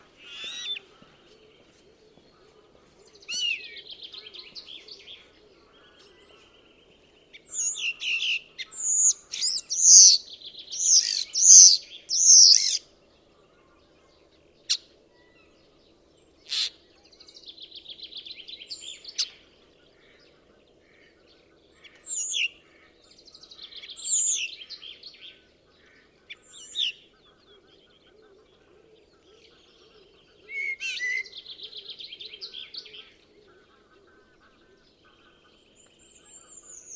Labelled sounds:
Common Starling (Sturnus vulgaris)
- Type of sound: song
- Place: Eka, Trögden, Uppland, Sweden
- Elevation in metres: 0
- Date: 2019-04-21 08:36
- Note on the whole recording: SNR 58dB(ISO/ITU)